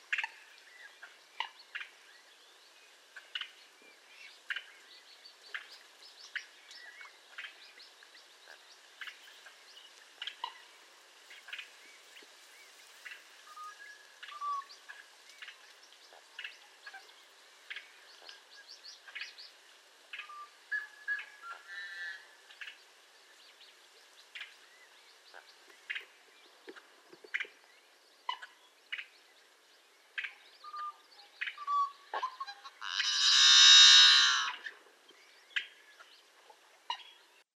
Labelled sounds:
Yellow-headed Blackbird (Xanthocephalus xanthocephalus)